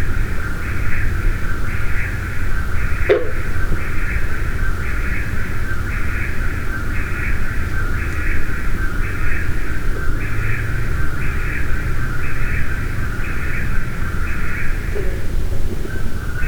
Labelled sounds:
Eastern Whip-poor-will (Antrostomus vociferus)